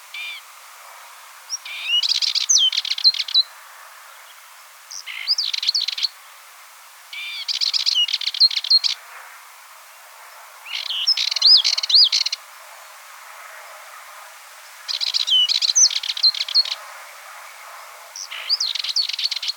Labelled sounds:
Dartford Warbler (Curruca undata)
- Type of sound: song